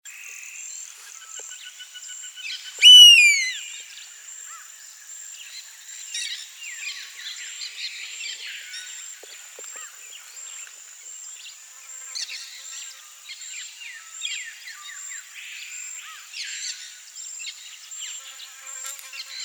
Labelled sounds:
Grey-lined Hawk (Buteo nitidus)
- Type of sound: call
- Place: Peru Portillo, S of Iberia, Madre de Dios, Peru
- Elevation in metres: 300
- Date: 2011-11-18 09:50